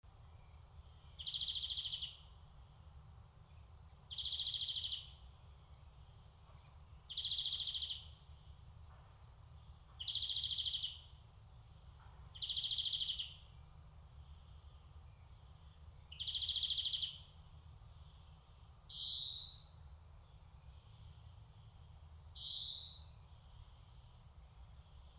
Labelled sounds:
European Greenfinch (Chloris chloris)
- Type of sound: song
- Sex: male
- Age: adult
- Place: Córdoba, Córdoba, Andalucía, Spain
- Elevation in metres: 130
- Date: 2018-03-26
- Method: in the hand
- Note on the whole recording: grabado en mi patio. el motivo de la presencia de tantas especies de aves en mi casa es que al lado hahy un palacio antiguo con una gran zona ajardinada